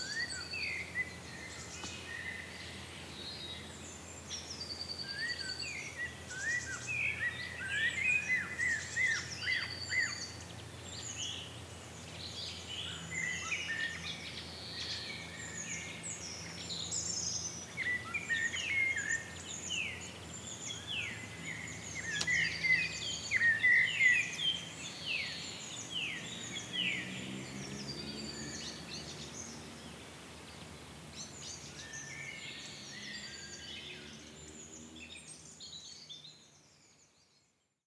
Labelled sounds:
Common Blackbird (Turdus merula)